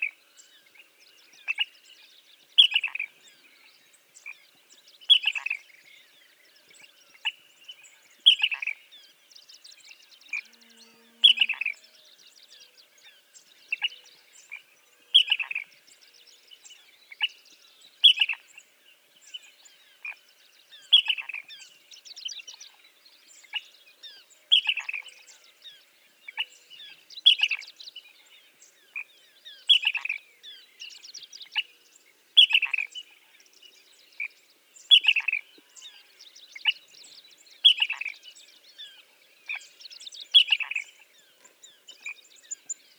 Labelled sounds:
Ash-throated Flycatcher (Myiarchus cinerascens)
- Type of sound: dawn song